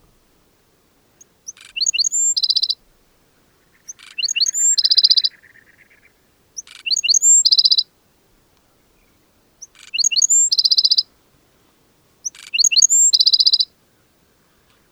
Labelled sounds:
Black-throated Sparrow (Amphispiza bilineata)